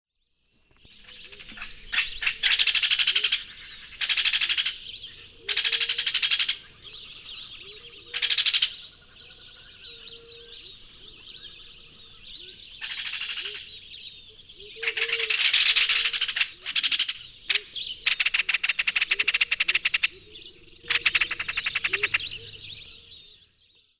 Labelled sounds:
Ringed Kingfisher (Megaceryle torquata)
- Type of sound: call
- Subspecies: torquata
- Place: Manabí: S of San Vicente, Ecuador
- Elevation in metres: 0
- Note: Moore et al. 2013: Bird Sounds of Ecuador DVD Aggressive encounter between 2 birds, one perched, the other flying. Edited